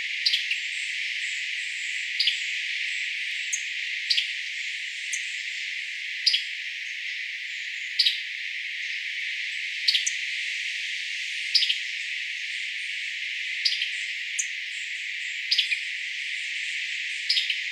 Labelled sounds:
Summer Tanager (Piranga rubra)
- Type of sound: call